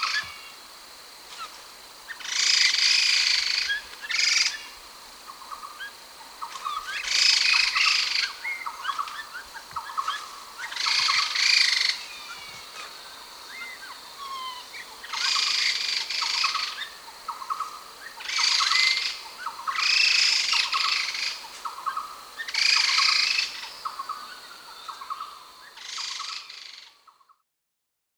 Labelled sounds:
White-cheeked Laughingthrush (Pterorhinus vassali)
- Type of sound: call